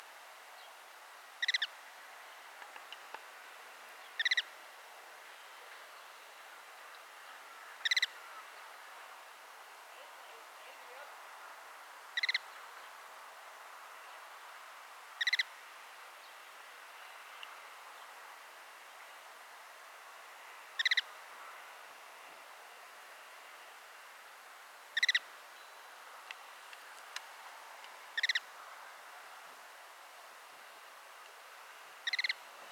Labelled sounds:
Greater Sand Plover (Charadrius leschenaultii)
- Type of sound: call
- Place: Dahab, South Sinai Governorate, Lagoon and surrounding wasteland, Egypt
- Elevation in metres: 10
- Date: 2024-03-05 17:30
- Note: Both last years juveniles and adults present at the lagoon